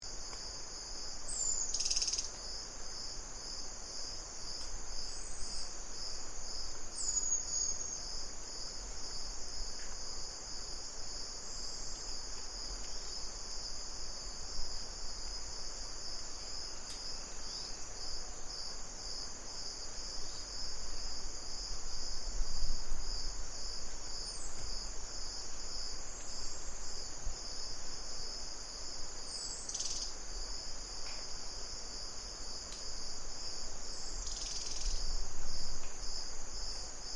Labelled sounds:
White-eyed Stipplethroat (Epinecrophylla leucophthalma)
- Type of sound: song
- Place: Manu Learning Center, Madre de Dios, Peru
- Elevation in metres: 500
- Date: 2011-06-22 08:25
- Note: High thin whistle followed by a 'raspberry'. First iteration in the cut is the clearest. In advanced secondary forest growth